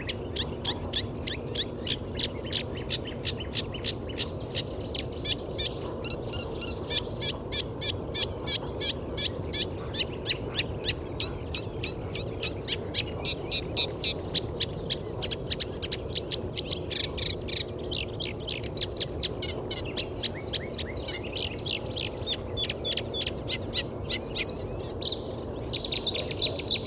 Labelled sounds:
African Reed Warbler (Acrocephalus baeticatus)
- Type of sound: song